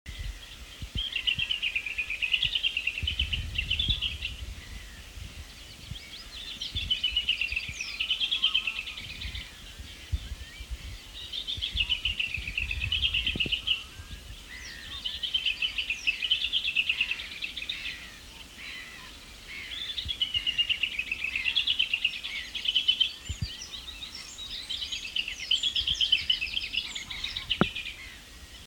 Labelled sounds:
Garden Warbler (Sylvia borin)
- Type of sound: song
- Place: Oostvaardersplassen, Lelystad, Netherlands
- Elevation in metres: -5
- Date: 1988-07-09
- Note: Aberrant song. Bird seen